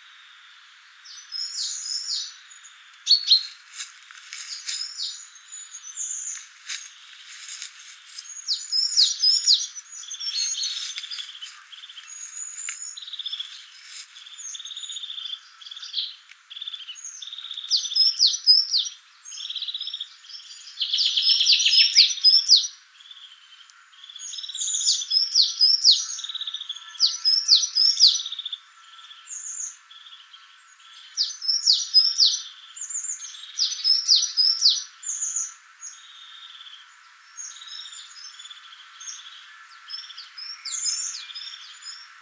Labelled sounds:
Coal Tit (Periparus ater)